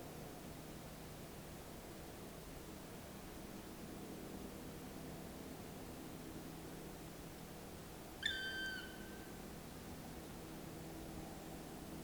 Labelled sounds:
Black Woodpecker (Dryocopus martius)
- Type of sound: call